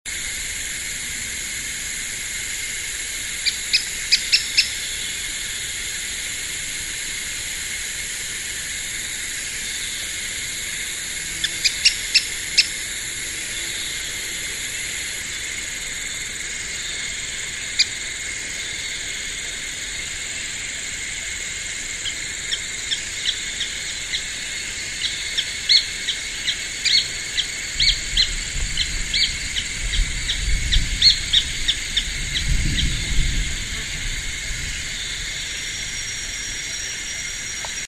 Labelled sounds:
Whiskered Treeswift (Hemiprocne comata)
- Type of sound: call
- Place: Neneng, Lingga, Riau Archipelago, Indonesia
- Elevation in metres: 5
- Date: 2001-10-04